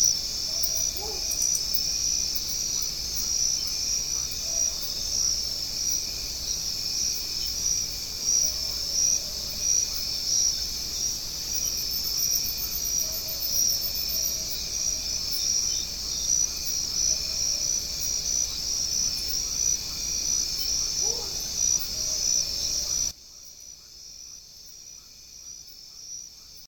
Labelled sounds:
Black-banded Owl (Strix huhula)
- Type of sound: call